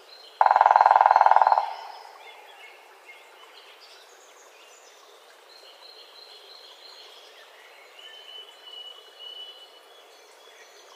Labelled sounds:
Grey-headed Woodpecker (Picus canus)